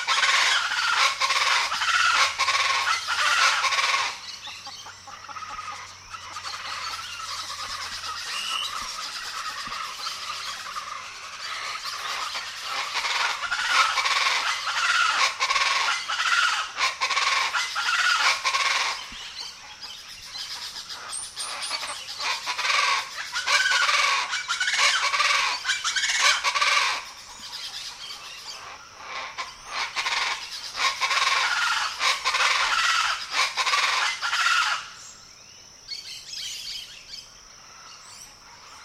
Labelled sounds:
White-bellied Chachalaca (Ortalis leucogastra)
- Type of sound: call